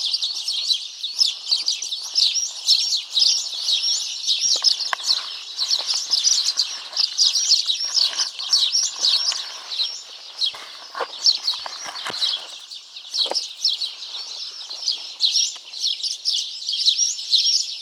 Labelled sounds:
Spanish Sparrow (Passer hispaniolensis)